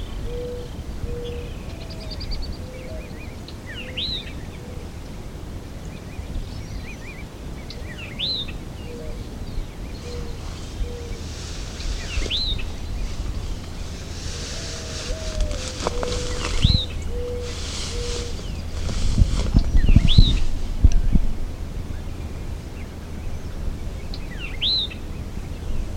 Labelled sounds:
White-eyed Vireo (Vireo griseus)
- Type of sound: song